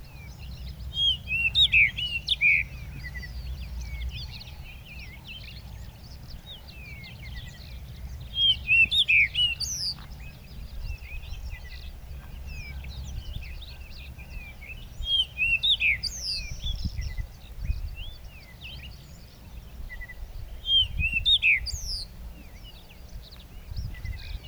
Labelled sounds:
Cape Rock Thrush (Monticola rupestris)
- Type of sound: song